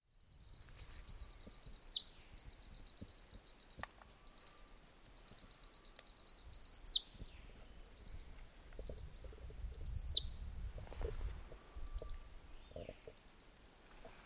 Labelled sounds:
Chestnut-headed Tesia (Cettia castaneocoronata)
- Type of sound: song
- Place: Eaglenest Wildlife Sanctuary, Arunachal Pradesh, India
- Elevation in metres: 2400
- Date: 2015-04-03 10:30
- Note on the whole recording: Singing strongly from scrub by track. Another bird on territory nearby was provoking this one to sing. About 6 km below EagleNest pass - c2400m